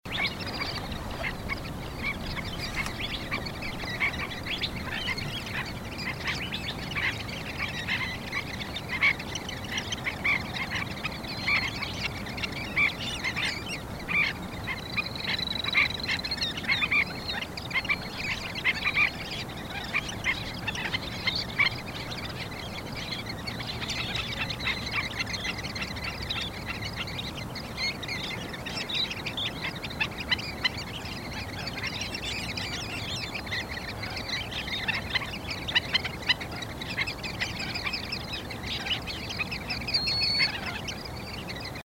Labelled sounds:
Least Sandpiper (Calidris minutilla)
- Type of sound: call
- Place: Glendale Recharge Ponds, Maricopa County, Arizona, United States
- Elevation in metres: 320
- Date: 2014-08-13 11:11